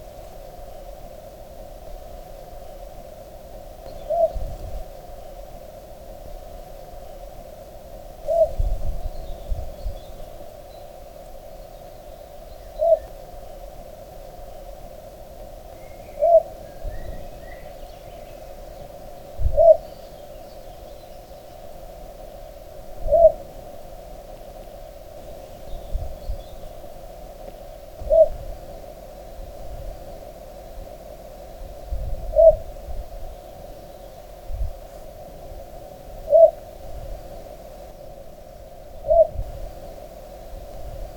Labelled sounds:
Little Bittern (Ixobrychus minutus)
- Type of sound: song